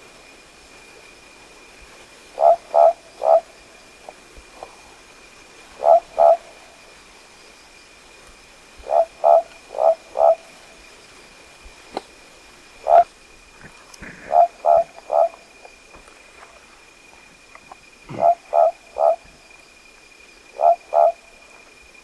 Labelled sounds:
Australian Boobook (Ninox boobook)